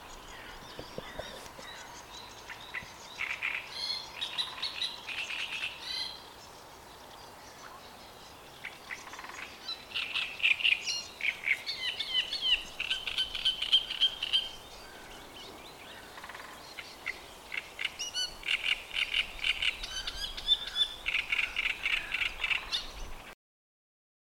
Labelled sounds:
Great Reed Warbler (Acrocephalus arundinaceus)
- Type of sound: song